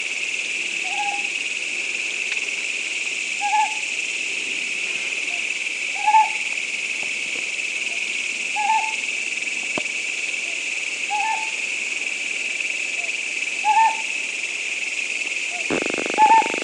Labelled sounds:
Ryukyu Scops Owl (Otus elegans)